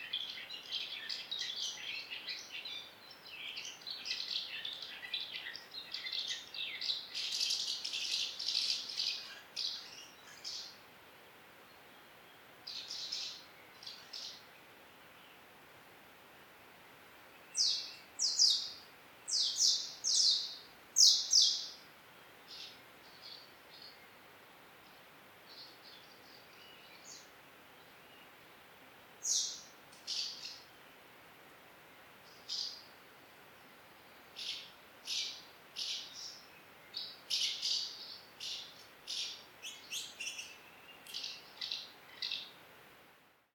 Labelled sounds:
Common House Martin (Delichon urbicum)